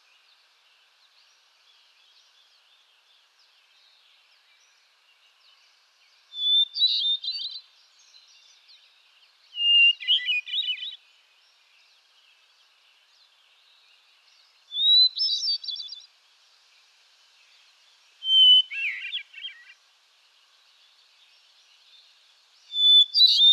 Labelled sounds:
Hermit Thrush (Catharus guttatus)
- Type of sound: song